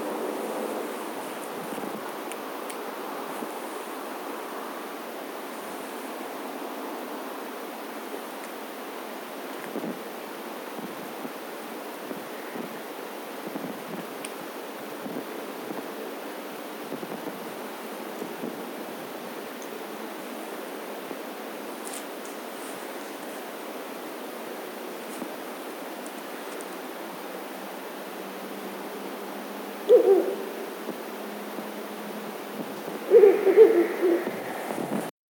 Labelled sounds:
Ural Owl (Strix uralensis)
- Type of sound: song